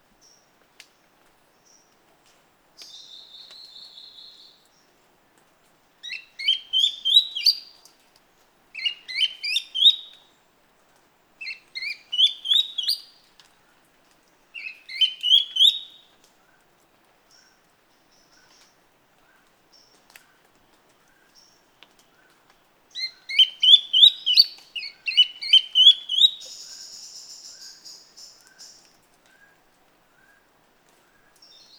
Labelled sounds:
Grey-throated Leaftosser (Sclerurus albigularis)
- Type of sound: song